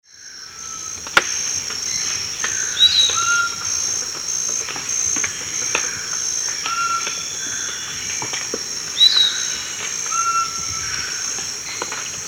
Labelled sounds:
Large-headed Flatbill (Ramphotrigon megacephalum)
- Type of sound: call, song
- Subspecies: pectorale
- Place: Napo: El Para, E of Archidona, Ecuador
- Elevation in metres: 750
- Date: 2000-02-27 16:55